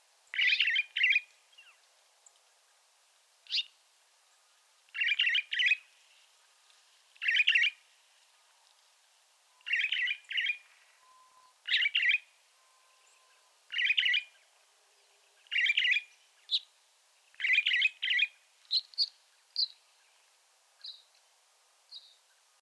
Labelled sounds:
Crissal Thrasher (Toxostoma crissale)
- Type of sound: call